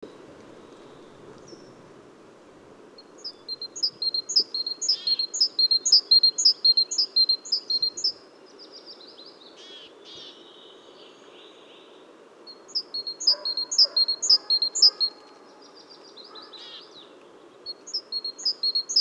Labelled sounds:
Great Tit (Parus major)
- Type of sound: song
- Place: Inari, Pohjois-Lappi, Lapland, Finland
- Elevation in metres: 200
- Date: 2004-06-28